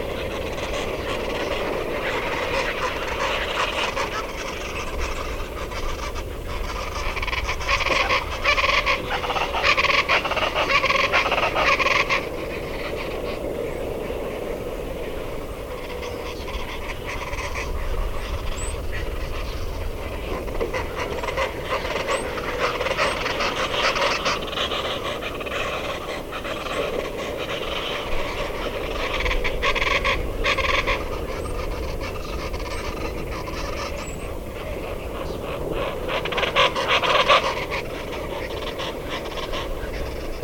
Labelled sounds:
West Mexican Chachalaca (Ortalis poliocephala)
- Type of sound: song